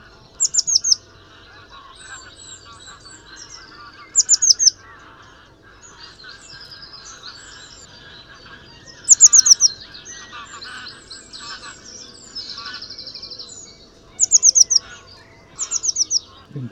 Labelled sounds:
Eurasian Blue Tit (Cyanistes caeruleus)
- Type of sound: call
- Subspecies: caeruleus
- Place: Lexmond, Vijfheerenlanden, Utrecht, Netherlands
- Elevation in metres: 0
- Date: 2021-04-25 06:20